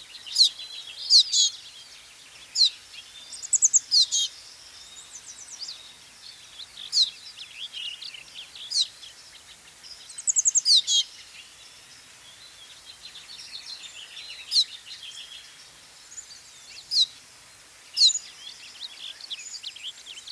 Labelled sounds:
Lesser Goldfinch (Spinus psaltria)